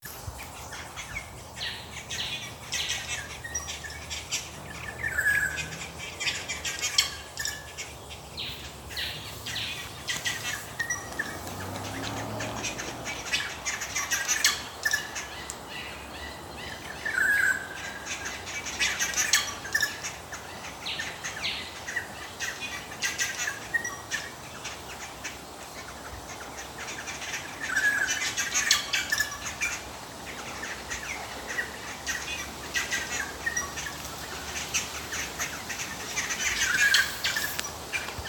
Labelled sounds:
Spangled Drongo (Dicrurus bracteatus)
- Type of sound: song
- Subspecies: bracteatus
- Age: adult
- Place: Aspley, Brisbane City, Queensland, Australia
- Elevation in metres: 30
- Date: 2020-10-19 08:43
- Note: three birds vocalising together, with head plumage fully erect; then chasing one another from tree to tree